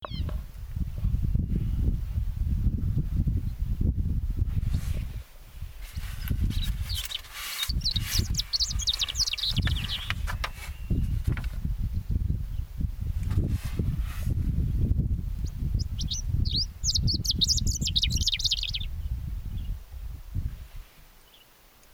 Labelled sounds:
Fawn-colored Lark (Calendulauda africanoides)
- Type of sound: song
- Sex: male
- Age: adult
- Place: Damfontein, Petrusburg, Free State, South Africa
- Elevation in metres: 1200
- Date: 2019-12-31 07:00